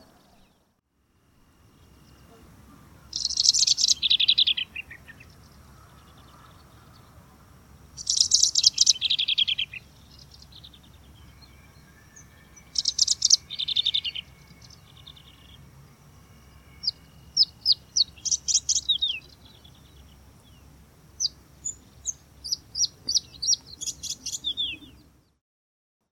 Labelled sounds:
Singing Bush Lark (Mirafra cantillans)
- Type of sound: song